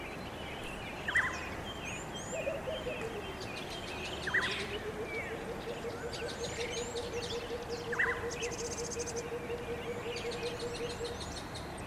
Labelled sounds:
White-browed Coucal (Centropus superciliosus)
- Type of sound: call
- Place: Star Hotel, Juba, South Sudan
- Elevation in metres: 460
- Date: 2013-04-05 07:00